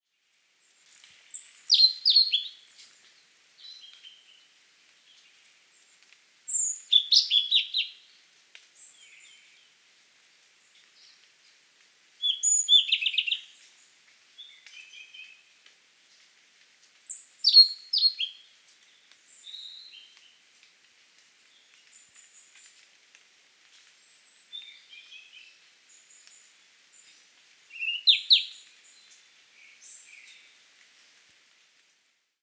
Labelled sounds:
European Robin (Erithacus rubecula)
- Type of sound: song
- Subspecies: superbus
- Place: Tenerife (near Los Silos), Santa Cruz de Tenerife, Canarias, Spain
- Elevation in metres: 1000
- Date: 2019-11-08 10:00